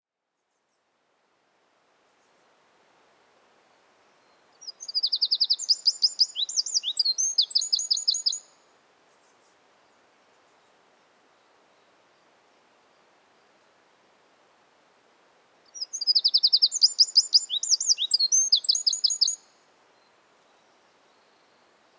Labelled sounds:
Eurasian Wren (Troglodytes troglodytes)
- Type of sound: song
- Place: Aiaste, Kanepi Parish, Põlva maakond, Estonia
- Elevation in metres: 190
- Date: 2023-07-16 06:00